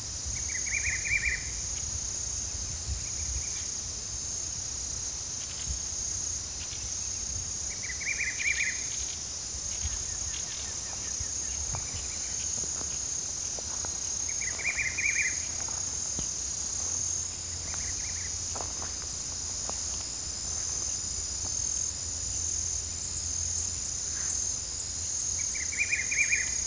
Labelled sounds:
Rufous-browed Peppershrike (Cyclarhis gujanensis)
- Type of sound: song
- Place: Desembocadura del Arroyo Garupá, Argentina
- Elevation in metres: 100
- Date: 2015-05-30 16:00